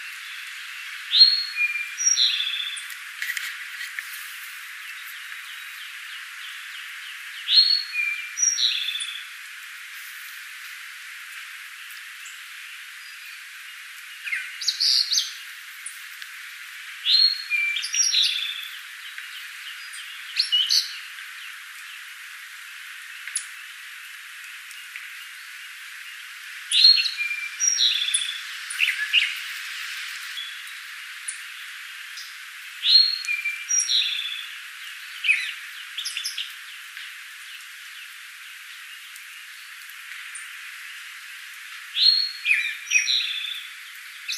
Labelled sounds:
Eastern Towhee (Pipilo erythrophthalmus)
- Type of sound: song
- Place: 1, Charlotte (near Charlotte), Mecklenburg, North Carolina, United States
- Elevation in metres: 190
- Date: 2013-04-25 10:30